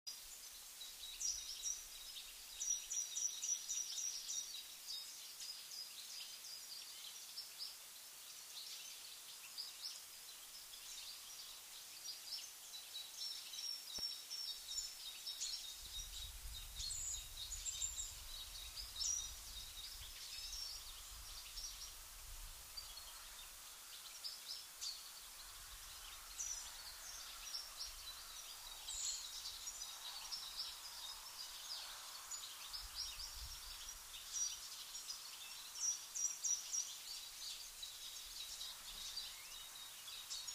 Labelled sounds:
Short-toed Treecreeper (Certhia brachydactyla)
- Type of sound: call, song
- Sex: female, male
- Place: arroyo algarbe, hinojos, huelva, andalucía, Spain
- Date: 2016-01-26
- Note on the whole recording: Parte 1 de 2. Songscape obtenido mediante una grabadora depositada en el lugar durante toda una tarde de un par de parejas de agateador común que ocupan un pequeño bosquete isla de árboles hornamentales que se encuentra entre un trigal y un olivar, ambos cultivos divididos por un arroyo jalonado de zarzas y álamos blancos. Los diversos cortes pertenecen a los momentos en que las parejas se cortejan e interactúan entre sí delimitando las fronteras de su territorio. El bosquecillo pertenecía a un hotel rural que fracasó